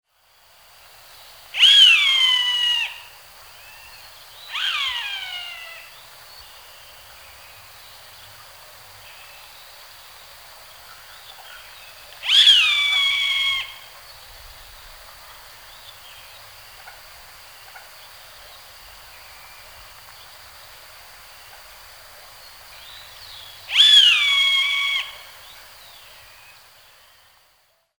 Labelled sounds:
Roadside Hawk (Rupornis magnirostris)
- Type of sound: song
- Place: Saladillo-La Rinconada, Buenos Aires, Argentina
- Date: 2001-10-12